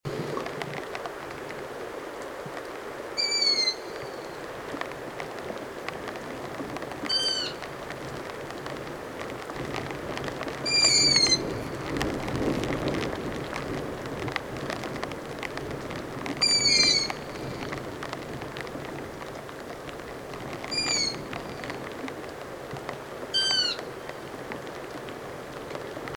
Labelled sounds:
Long-eared Owl (Asio otus)
- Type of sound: begging call
- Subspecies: otus
- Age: juvenile
- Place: Drochaid Neithich, Strath Spè, Na Gaidhealtachd, Scotland, United Kingdom
- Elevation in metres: 220
- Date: 2020-06-02 22:30
- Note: Begging calls from juveniles with adults present